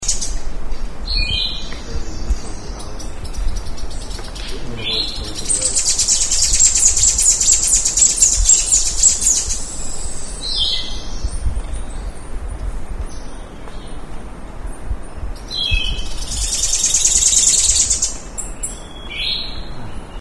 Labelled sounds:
Oleaginous Hemispingus (Sphenopsis frontalis)
- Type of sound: song
- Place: FARALLON DE MEDINA, Colombia
- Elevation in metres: 2200
- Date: 2009-04-16 08:00
- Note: frontalis